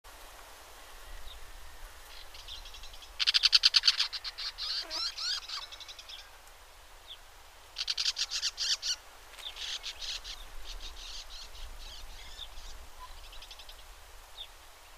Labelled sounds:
Woodchat Shrike (Lanius senator)
- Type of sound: begging call
- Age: juvenile
- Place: bollullos par del condado, huelva, andalucía, Spain
- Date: 2016-06-25